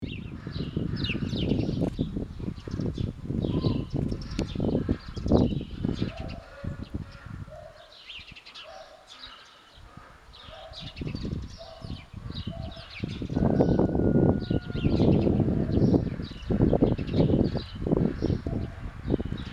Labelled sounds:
Eurasian Tree Sparrow (Passer montanus)
- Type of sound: song
- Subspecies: montanus
- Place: Toky, Pidvolochys'kyi district, Ternopil's'ka oblast, Ukraine
- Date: 2021-03-19 12:18